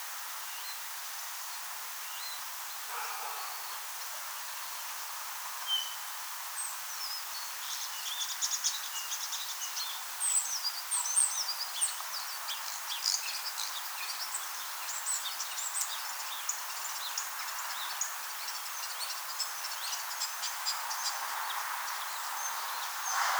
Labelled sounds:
Common Starling (Sturnus vulgaris)
- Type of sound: song
- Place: Mariekerke Bornemstraat (near Bornem), Antwerpen, Vlaams Gewest, Belgium
- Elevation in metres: 10
- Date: 2022-11-25 16:00
- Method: in the hand
- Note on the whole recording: Full strophe of sturnus vulgaris singing. Grey, high clouds. Dog barking in the background. Car passing by and Coloes Monedula calling